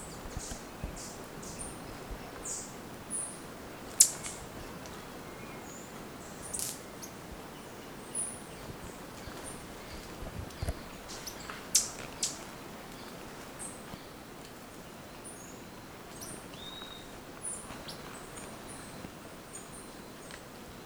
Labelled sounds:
Ashy-throated Bush Tanager (Chlorospingus canigularis)
- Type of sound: call